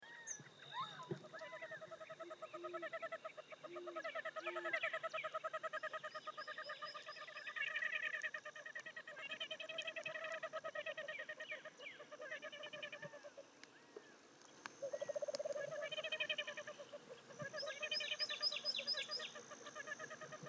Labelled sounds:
Lesser Nighthawk (Chordeiles acutipennis)
- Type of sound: call, song
- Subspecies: texensis
- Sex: male, uncertain
- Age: adult
- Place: Whitewater Draw WA, near McNeal, Cochise Co, Arizona, United States
- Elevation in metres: 1200
- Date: 2020-05-09 18:49
- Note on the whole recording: initially two birds in low, chasing flight, then three birds going higher (up to 50m) and farther away (up to 100m); particularly interesting after 1:04 (two birds in low chasing flight); some quiet stretches; some of this more like 'song in flight' than interactions, the bleating that I recorded 10 days ago; then 2-4 birds in various combinations of chasing at low to medium height, from little pup calls to close to 'song in flight'; last section two to three birds in low, chasing flight; whole recording has no song from the ground to my knowledge--all in flight; some mic handling problem as I dealt with bad mosquitoes! (not that dedicated!); intervals shortened at 5:14 by 19 seconds, and 7:23 by 42 seconds to remove partial annotations